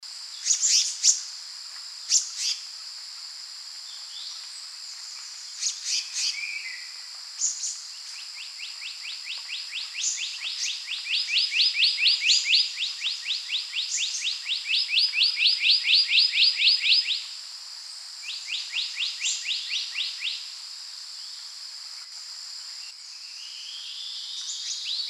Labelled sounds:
Black-naped Monarch (Hypothymis azurea)
- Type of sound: call, song
- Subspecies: azurea
- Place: Nug-As Forest, Alcoy, Cebu, Central Visayas, Philippines
- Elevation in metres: 750
- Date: 2020-02-29 10:46